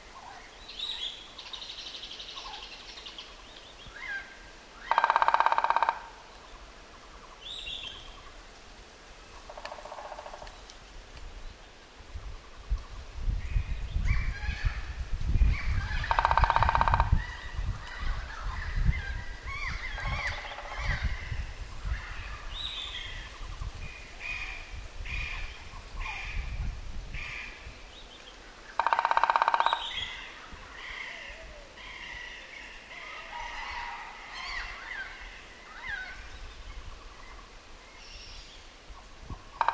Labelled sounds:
West Indian Woodpecker (Melanerpes superciliaris)